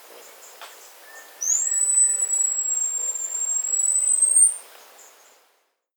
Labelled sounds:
Golden-breasted Fruiteater (Pipreola aureopectus)
- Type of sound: song
- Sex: male
- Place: RNA Arrierito Anqioqueño, Anorí, Antioquia, Colombia
- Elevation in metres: 1600
- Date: 2020-03-09 11:00